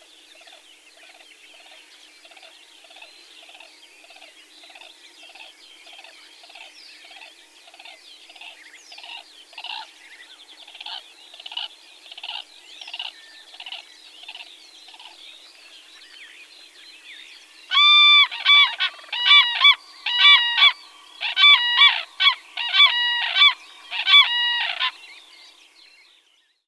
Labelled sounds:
Common Crane (Grus grus)
- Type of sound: call